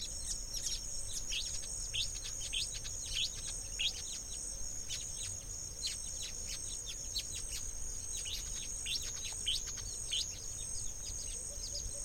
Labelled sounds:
Red-faced Cisticola (Cisticola erythrops)
- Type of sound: song
- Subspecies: erythrops
- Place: Toumanguié, Adiaké, Sud-Comoe, Ivory Coast
- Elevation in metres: 50
- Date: 2014-12-19 07:00
- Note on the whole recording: Typical duo song